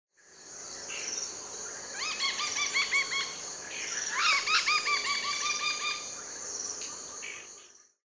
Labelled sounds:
Red-chested Goshawk (Accipiter toussenelii)
- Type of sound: call
- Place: Kombo East, West Coast Region, Gambia
- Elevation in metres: 20
- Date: 2018-06-26 07:30
- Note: Presumably some type of interaction call. Single bird seen on prey, a small squirrel (but not seen vocalising)